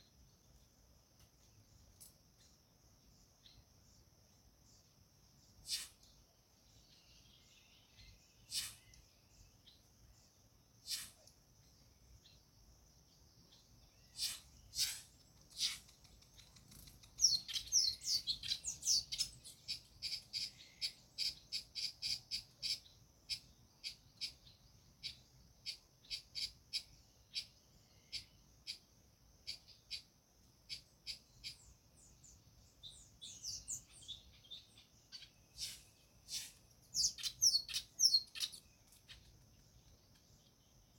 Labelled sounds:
Black-headed Weaver (Ploceus melanocephalus)
- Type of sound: song